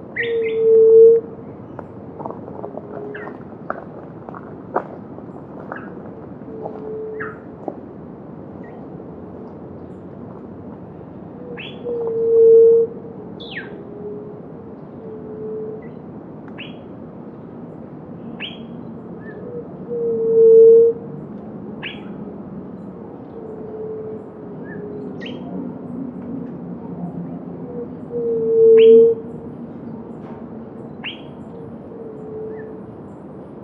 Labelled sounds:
White-tipped Dove (Leptotila verreauxi)
- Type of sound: song